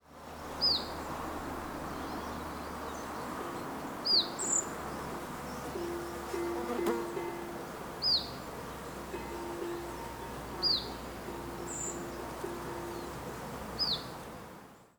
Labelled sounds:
Iberian Chiffchaff (Phylloscopus ibericus)
- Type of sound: call
- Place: Puerto de Navacerrada, Cercedilla, Comunidad de Madrid, Spain
- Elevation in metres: 1700
- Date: 2016-08-19 11:15